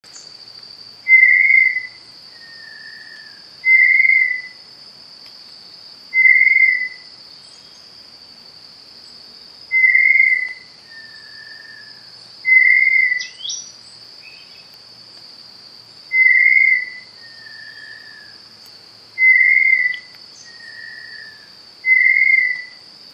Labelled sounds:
Little Tinamou (Crypturellus soui)
- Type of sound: song
- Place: Nerópolis, Goiás-Fundação Paulo de Tarso, Brazil
- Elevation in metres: 850
- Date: 2018-05-05 8:45